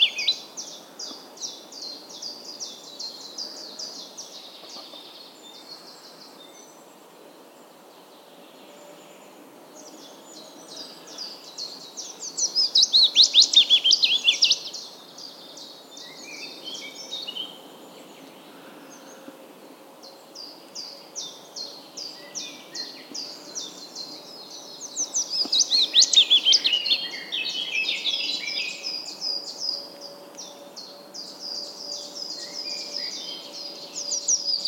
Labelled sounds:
Willow Warbler (Phylloscopus trochilus)
- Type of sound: song